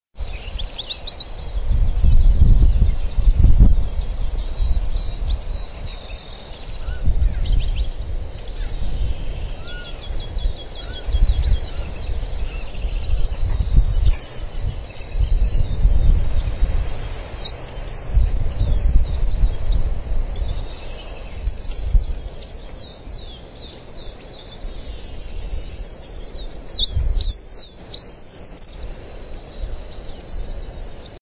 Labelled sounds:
White-naped Xenopsaris (Xenopsaris albinucha)
- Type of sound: song
- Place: Artigas, Uruguay
- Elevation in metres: 60
- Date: 2015-11-28 09:30